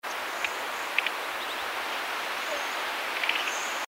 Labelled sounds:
Golden Bush Robin (Tarsiger chrysaeus)
- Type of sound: call
- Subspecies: chrysaeus
- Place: Forest below Takstang Monastery, Paro, Bhutan
- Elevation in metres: 2600
- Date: 2012-11-05 08:00
- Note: Bird moving through heavy scrub and brush, only brief glimpses